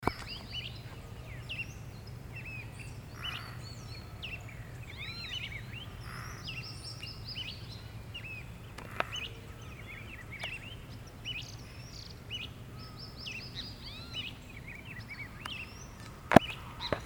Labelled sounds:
Bran-colored Flycatcher (Myiophobus fasciatus)
- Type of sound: song
- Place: Embalse Cumaripa, Bruzual, Yaracuy, Venezuela
- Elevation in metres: 220
- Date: 2019-03-30 09:55